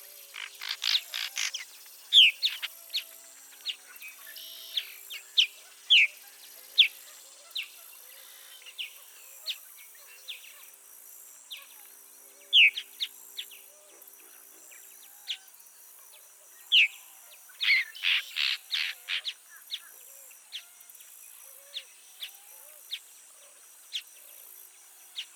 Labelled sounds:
Purple Martin (Progne subis)
- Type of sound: call